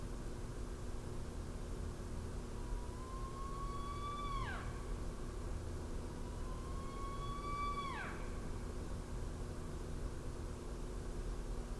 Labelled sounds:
Barred Owl (Strix varia)
- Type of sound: call
- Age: adult
- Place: Cavan-Monaghan (near Millbrook), Peterborough County, Ontario, Canada
- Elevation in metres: 240
- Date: 2021-11-06 01:30
- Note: BAOW "wail" x 2. Remote (unattended) NFC monitoring station on outskirts of small town (Millbrook)